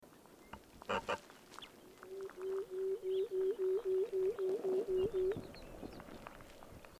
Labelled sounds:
Pectoral Sandpiper (Calidris melanotos)
- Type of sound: flight display
- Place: Gaswell Road, Barrow, North Slope Borough, Alaska, United States
- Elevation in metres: 0
- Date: 2015-06-12 11:23